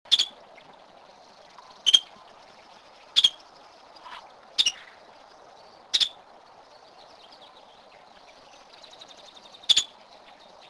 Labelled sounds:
Virginia Rail (Rallus limicola)
- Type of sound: call
- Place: Davis Wetlands, Yolo County, CA, United States
- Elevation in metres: 10
- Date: 2011-05-25 13:00
- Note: two-note alarm call